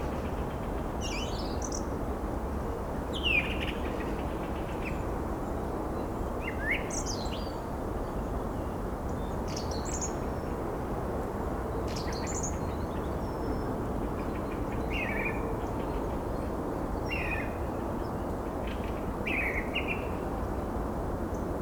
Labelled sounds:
Song Thrush (Turdus philomelos)
- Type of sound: song